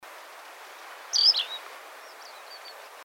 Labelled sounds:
Tawny Pipit (Anthus campestris)
- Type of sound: song
- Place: Pla de Mallorca (near Santa Margalida), Illes Balears, Illes Balears, Spain
- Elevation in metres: 20
- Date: 2016-04-24 08:30
- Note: Same as XC360172